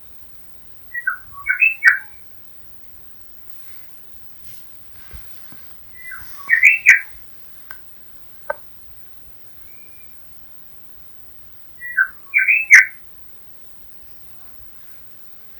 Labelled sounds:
Whiskered Wren (Pheugopedius mystacalis)
- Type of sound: song
- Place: PRN Barbas -Bremen // Sendero Yarumal, Colombia
- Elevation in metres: 1700
- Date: 2020-10-03 12:00
- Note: Pheugopedius mystacalis recorded at PRN Barbas -Bremen // Sendero Yarumal